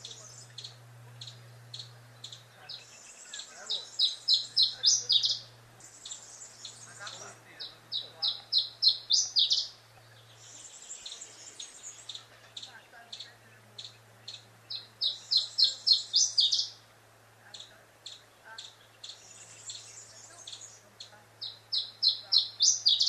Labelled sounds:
Iberian Chiffchaff (Phylloscopus ibericus)
- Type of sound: song